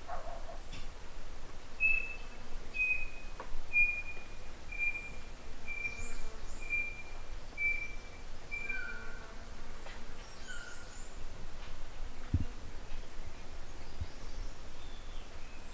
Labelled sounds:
MacGregor's Bowerbird (Amblyornis macgregoriae)
- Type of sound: song